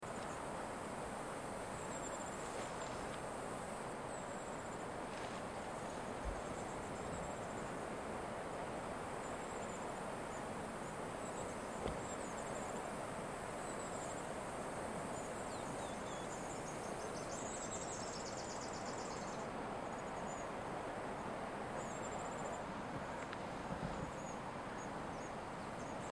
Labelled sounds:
Variegated Fairywren (Malurus lamberti)
- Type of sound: call
- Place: Fingal Head, New South Wales, Australia
- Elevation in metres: 0
- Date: 2016-12-26 14:30
- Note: A small family group of birds calling from low shrubs near a beach